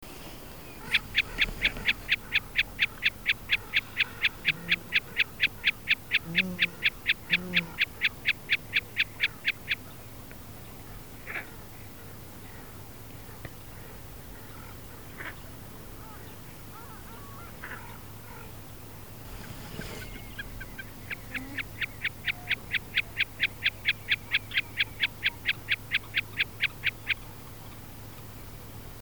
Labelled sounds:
Common Snipe (Gallinago gallinago)
- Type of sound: song
- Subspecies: faeroeensis
- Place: Northeast, Iceland
- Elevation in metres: 280
- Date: 1996-06-09